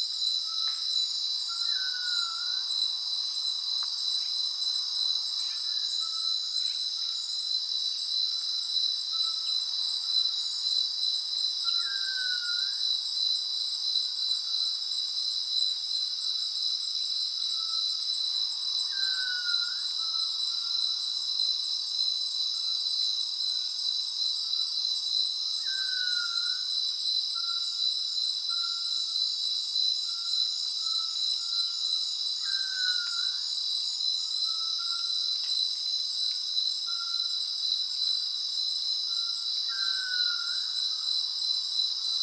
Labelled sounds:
Blyth's Frogmouth (Batrachostomus affinis)
- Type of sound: call